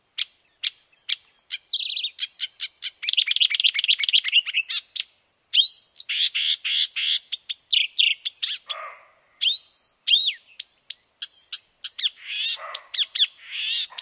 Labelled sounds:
Marsh Warbler (Acrocephalus palustris)